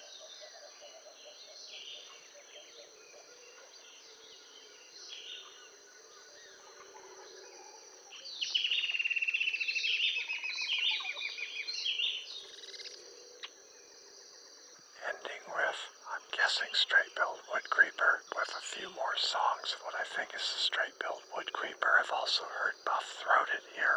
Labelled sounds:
Straight-billed Woodcreeper (Dendroplex picus)
- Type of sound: song